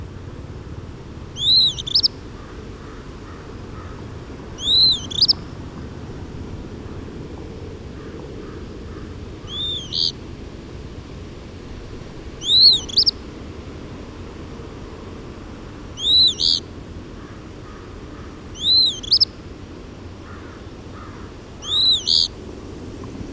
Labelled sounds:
Eastern Phoebe (Sayornis phoebe)
- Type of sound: song
- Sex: male
- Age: adult
- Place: Mont Royal Cemetery, Montréal, Québec, Canada
- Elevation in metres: 160
- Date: 2023-06-27 13:00
- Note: A bird singing from an exposed perch at the top of a dead deciduous tree. No filters applied, normalized to -3dB